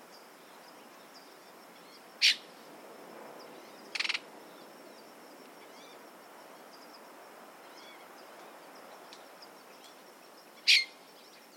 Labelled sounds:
Grey Thrasher (Toxostoma cinereum)
- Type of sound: call